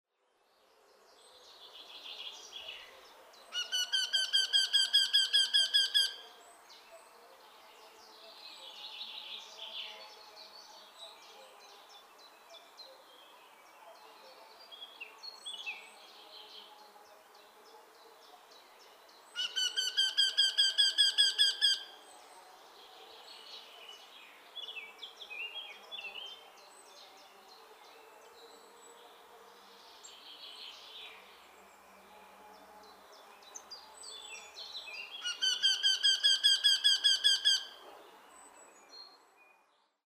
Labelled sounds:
Eurasian Wryneck (Jynx torquilla)
- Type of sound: call
- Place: Dojlidy Ponds, Białystok, Podlaskie Voivodeship, Poland
- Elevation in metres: 140
- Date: 2016-05-04 10:30
- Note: habitat: temperate mixed forest above natural spring near abandoned garden